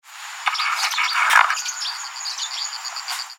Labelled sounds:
Yellow-bellied Hyliota (Hyliota flavigaster)
- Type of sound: song
- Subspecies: flavigaster
- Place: Songo, Chemelil District, Kenya
- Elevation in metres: 1400
- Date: 2016-10-26 16:30
- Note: A few song phrases. Some mic handling noise